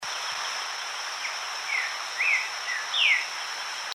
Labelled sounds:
Streaked Saltator (Saltator striatipectus)
- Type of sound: song
- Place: Finca La Magnolia, Corregimiento Totumo, Ibague, Tolima, Colombia
- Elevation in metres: 1000
- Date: 1999-08-07 14:00